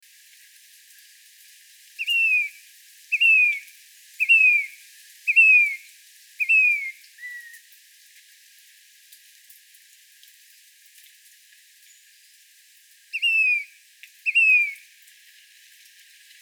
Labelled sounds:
Grey-bellied Cuckoo (Cacomantis passerinus)
- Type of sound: call, song
- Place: Aldona, North Goa, Goa, India
- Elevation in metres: 07
- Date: 2013-07-12 08:58